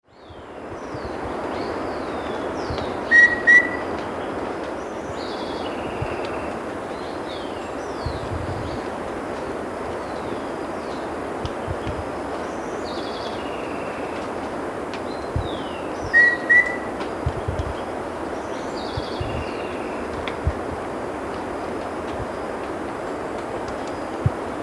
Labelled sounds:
Rufous-breasted Antthrush (Formicarius rufipectus)
- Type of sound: song
- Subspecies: carrikeri
- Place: Carchi: Chilma, Ecuador
- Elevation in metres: 2165
- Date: 2002-03-08 12:00